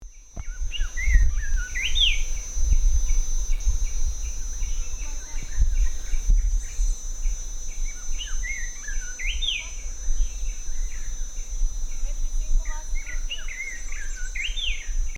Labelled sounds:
African Hill Babbler (Sylvia abyssinica)
- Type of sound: song
- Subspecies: claudei
- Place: Moka-Biao Trail, Bioko Sur, Equatorial Guinea
- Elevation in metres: 1600
- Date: 2016-01-30 09:00